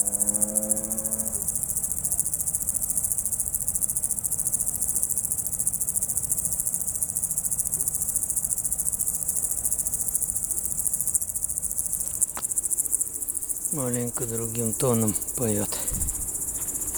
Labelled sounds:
Upland Green Bush-cricket (Tettigonia cantans)
- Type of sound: calling song